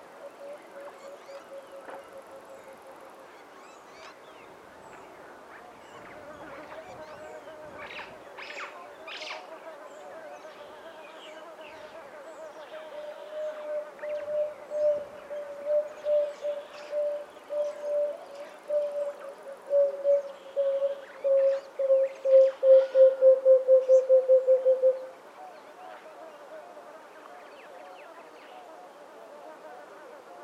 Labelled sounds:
Blue-spotted Wood Dove (Turtur afer)
- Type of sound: song